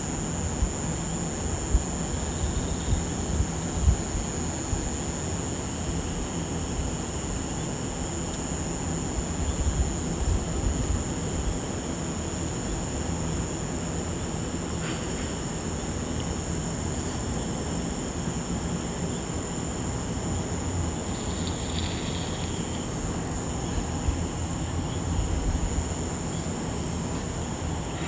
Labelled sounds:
Puerto Rican Red-eyed Frog (Eleutherodactylus antillensis)